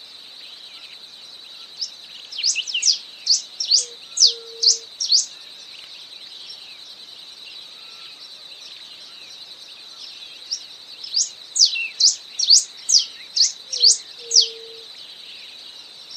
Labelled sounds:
Black-and-rufous Warbling Finch (Poospiza nigrorufa)
- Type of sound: song